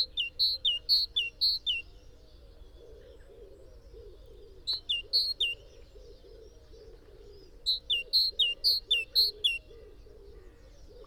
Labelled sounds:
Great Tit (Parus major)
- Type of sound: call